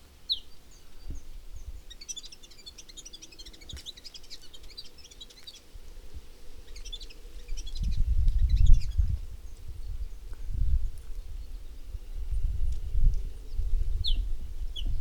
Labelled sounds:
Scarlet-chested Sunbird (Chalcomitra senegalensis)
- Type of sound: song
- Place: Larabanga, West Gonja, Northern Region, Ghana
- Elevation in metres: 170
- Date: 2001-01-27 09:30